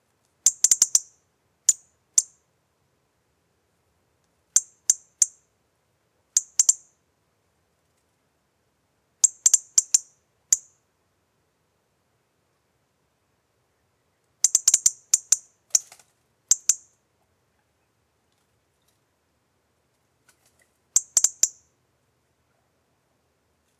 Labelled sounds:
European Robin (Erithacus rubecula)
- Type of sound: call